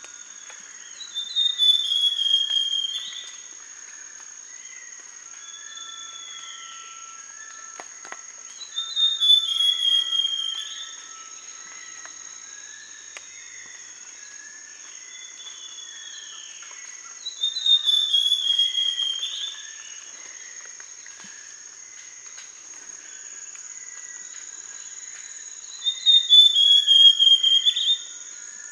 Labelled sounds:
Rothschild's Grosbeak (Cyanocompsa rothschildii)
- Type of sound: song